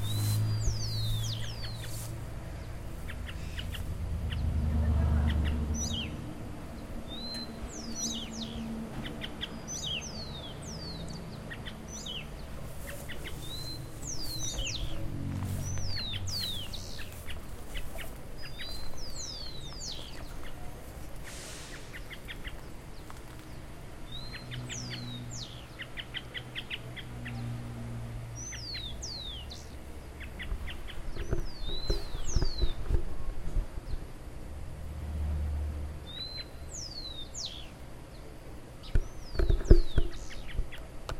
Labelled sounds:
Great Thrush (Turdus fuscater)